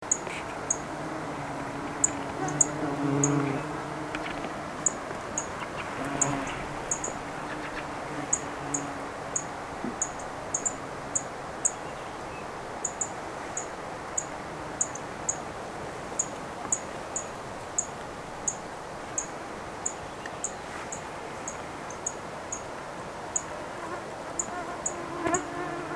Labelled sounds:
Rustic Bunting (Emberiza rustica)
- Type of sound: alarm call
- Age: adult
- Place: Momskiy Natsional'nyy Ulus, Sakha Republic, Russian Federation
- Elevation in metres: 420
- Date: 2021-06-17 09:00